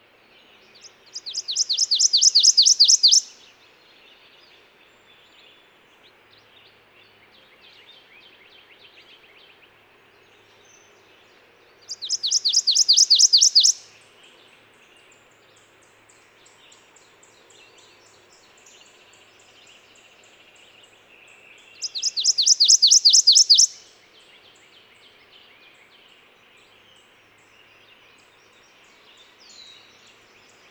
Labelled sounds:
Prothonotary Warbler (Protonotaria citrea)
- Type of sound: song